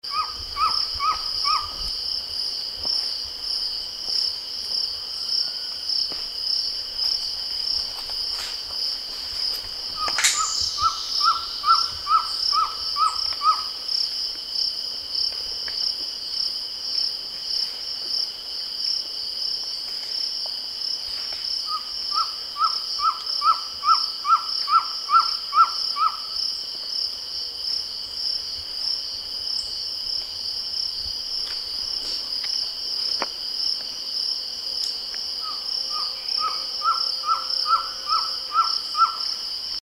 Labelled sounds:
Bar-tailed Trogon (Apaloderma vittatum)
- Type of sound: song
- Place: Mount Cameroon, Cameroon
- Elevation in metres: 1400
- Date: 2012-03-27
- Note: A pair found by our guide down slope and taped in